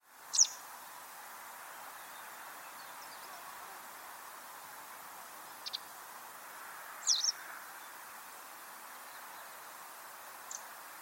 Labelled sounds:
White Wagtail (Motacilla alba)
- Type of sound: call
- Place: Estuário do Âncora, Caminha, Viana do Castelo, Portugal
- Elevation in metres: 0
- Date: 2022-03-25 18:49